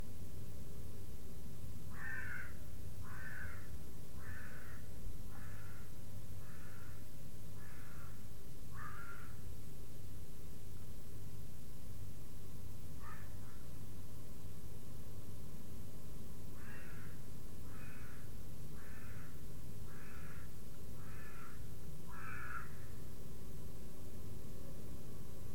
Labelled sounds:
Carrion Crow (Corvus corone)
- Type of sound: flight call, nocturnal flight call
- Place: Great Britain (near Hunmanby), North Yorkshire, England, United Kingdom
- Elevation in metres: 60
- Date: 2020-04-08 00:07